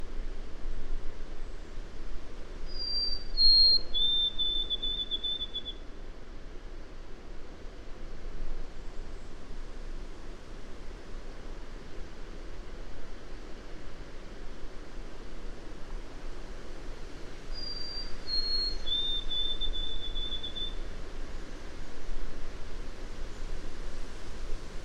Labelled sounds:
White-throated Sparrow (Zonotrichia albicollis)
- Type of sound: song
- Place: Paddockwood No. 520 (near Christopher Lake), Saskatchewan, Canada
- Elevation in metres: 550
- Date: 2016-07-25 13:40
- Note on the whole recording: The bird was singing from tall aspen woodland